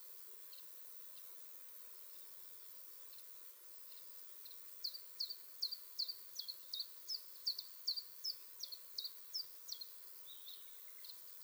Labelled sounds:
Common Chiffchaff (Phylloscopus collybita)